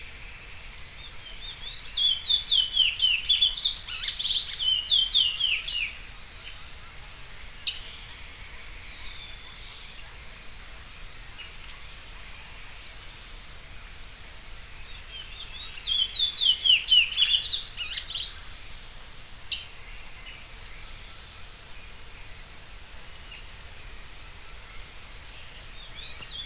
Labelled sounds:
Chestnut-bellied Seed Finch (Sporophila angolensis)
- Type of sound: song
- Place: Villa Lola area, Bolivar, Venezuela
- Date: 2003-08-08 06:00
- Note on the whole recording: ID certainty 100%. (Archiv. tape 177 side A track 29 seq. B)